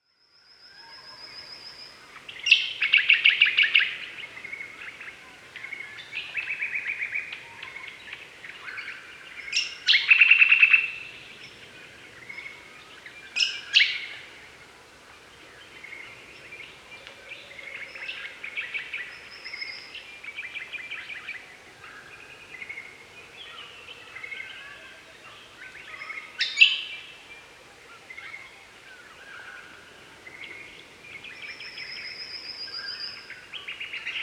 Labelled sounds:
Brown Honeyeater (Lichmera indistincta)
- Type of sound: song
- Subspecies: ocularis
- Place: Eurimbula, Gladstone Regional, Queensland, Australia
- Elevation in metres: 10
- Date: 2018-09-09 08:30